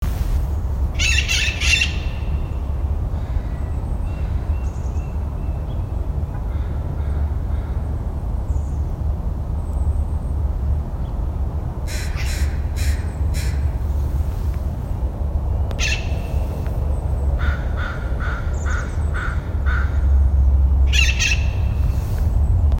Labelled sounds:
Mitred Parakeet (Psittacara mitratus)
- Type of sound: call
- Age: adult
- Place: S Orcas St & 55th Ave S (near Seattle), King County, Washington, United States
- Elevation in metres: 50
- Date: 2018-01-15 08:00
- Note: Recorded with iPhone Voice Memos, normalized to -3dB and converted to mp3. No modifications to the recording. Bird was calling from top of a coniferous tree, is the remnant of a flock of escapees